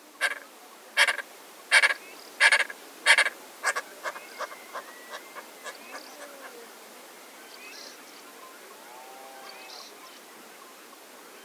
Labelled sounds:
Somali Fiscal (Lanius somalicus)
- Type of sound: song